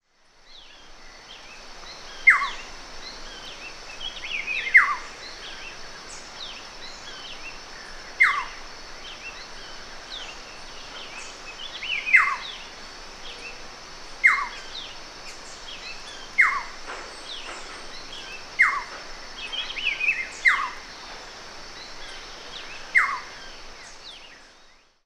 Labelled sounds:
Rosy Thrush-tanager (Rhodinocichla rosea)
- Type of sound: song
- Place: Laguna Tabacal, Colombia
- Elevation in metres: 1200